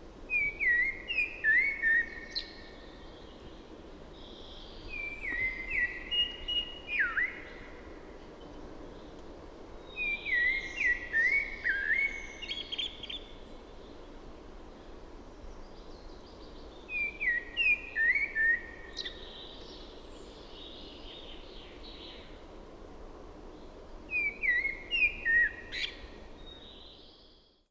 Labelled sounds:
Common Blackbird (Turdus merula)
- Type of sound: song